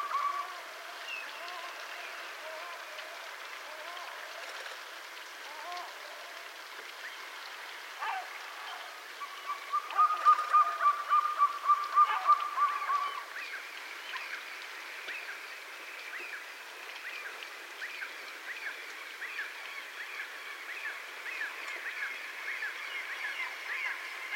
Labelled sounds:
Golden Eagle (Aquila chrysaetos)